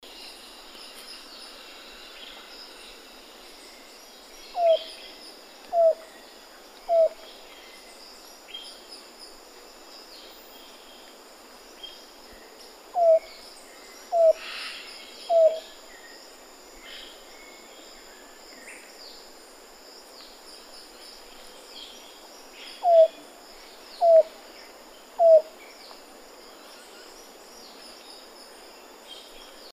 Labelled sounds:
Amazonian Antpitta (Hylopezus berlepschi)
- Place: Amazonia Lodge, Alto Madre de Dios, Peru
- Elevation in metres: 550
- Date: 2011-11-06 09:00